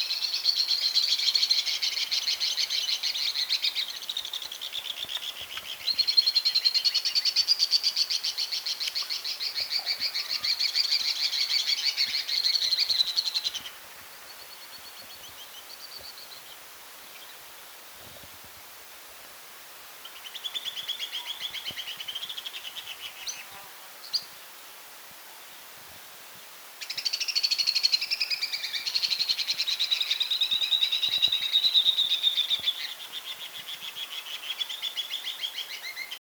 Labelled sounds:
White-throated Swift (Aeronautes saxatalis)
- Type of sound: call